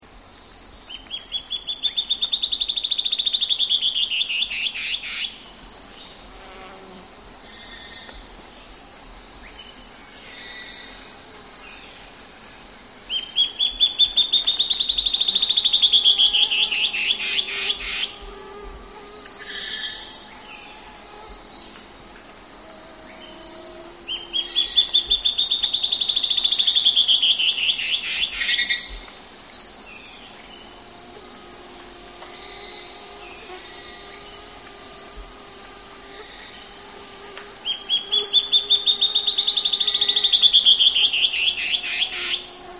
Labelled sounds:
Band-tailed Antbird (Hypocnemoides maculicauda)
- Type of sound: Song
- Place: Bolivia Sajta, Cochabamba, Bolivia
- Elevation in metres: 250
- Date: 1994-11-29 17:00